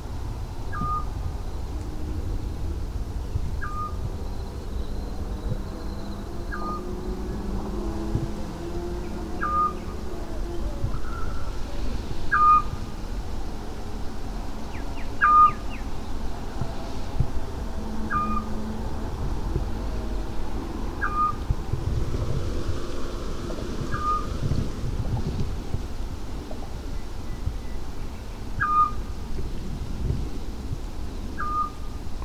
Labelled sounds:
Eurasian Scops Owl (Otus scops)
- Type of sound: song